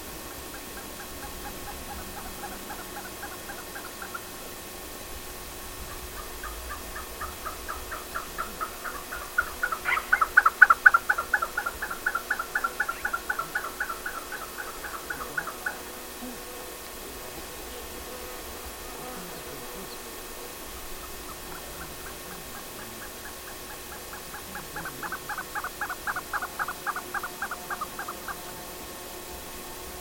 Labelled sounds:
Przevalski's Partridge (Alectoris magna)
- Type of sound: song